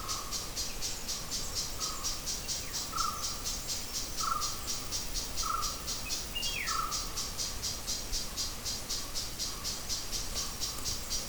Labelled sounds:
Little Spiderhunter (Arachnothera longirostra)
- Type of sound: call